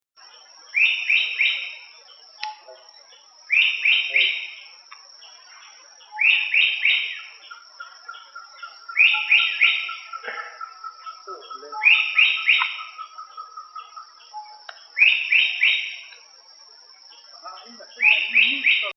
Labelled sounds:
Dusky Long-tailed Cuckoo (Cercococcyx mechowi)
- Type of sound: call
- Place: Buhoma2, Bwindi Impenetrable Forest, Uganda
- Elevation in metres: 1520
- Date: 2010-06-14 11:21